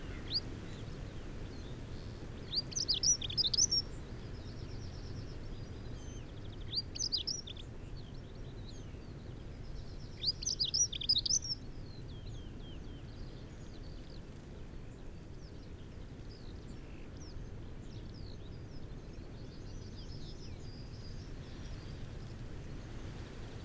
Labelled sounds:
Dunnock (Prunella modularis)
- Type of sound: song
- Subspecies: modularis
- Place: Ryedale District (near West Lutton), North Yorkshire, England, United Kingdom
- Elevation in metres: 110
- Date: 2022-04-22 06:17